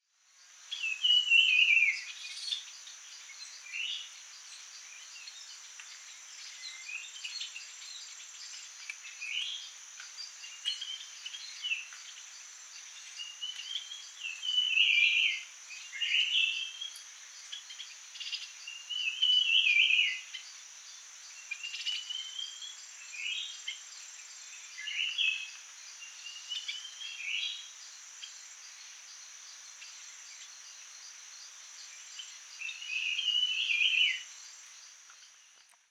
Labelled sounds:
Brown-cheeked Fulvetta (Alcippe poioicephala)
- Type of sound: song
- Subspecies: alearis
- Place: Phahom slope forest, Vientiane Province, Laos
- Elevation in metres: 900
- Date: 2022-05-02 09:45